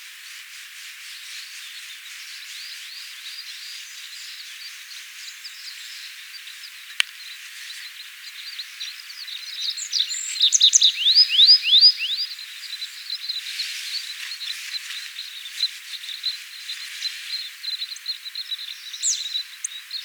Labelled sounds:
Olive-backed Pipit (Anthus hodgsoni)
- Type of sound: song